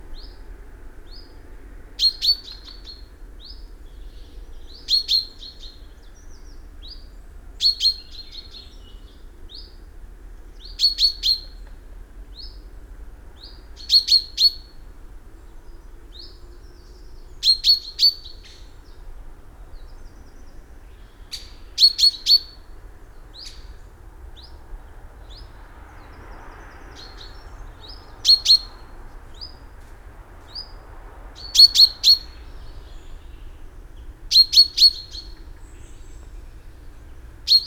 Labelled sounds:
Common Chaffinch (Fringilla coelebs)
- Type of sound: call
- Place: Ryedale District (near West Lutton), North Yorkshire, England, United Kingdom
- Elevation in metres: 100
- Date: 2011-10-01 07:36